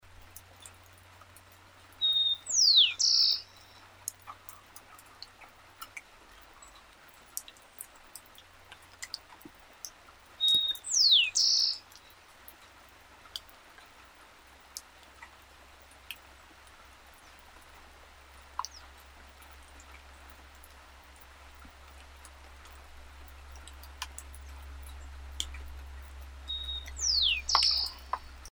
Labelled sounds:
Rufous-collared Sparrow (Zonotrichia capensis)
- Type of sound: song, subsong
- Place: Florencia, Caquetá, Colombia
- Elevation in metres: 1400
- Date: 2020-06-11 12:00